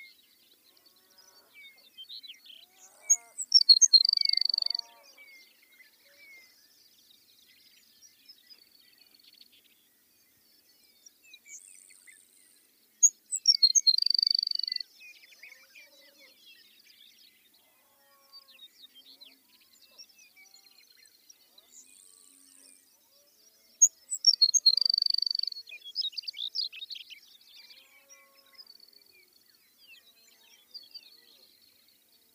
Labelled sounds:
Baird's Sparrow (Centronyx bairdii)
- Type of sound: song